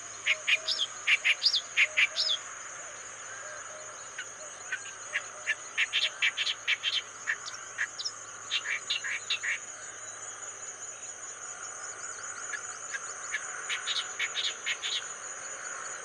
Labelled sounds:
Clamorous Reed Warbler (Acrocephalus stentoreus)
- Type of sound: song